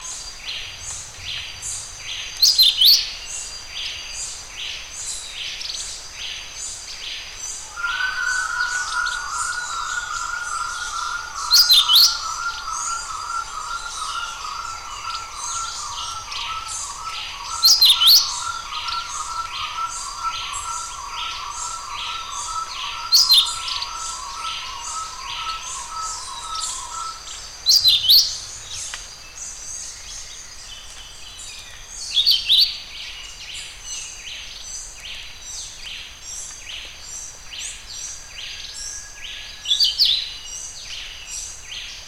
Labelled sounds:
Lesser Greenlet (Pachysylvia decurtata)
- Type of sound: song
- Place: Silanche reserve, Pichincha, Ecuador
- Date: 2006-02-25 08:00
- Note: ID certainty 100%. (Archiv. tape 194 side B track 45 seq. A)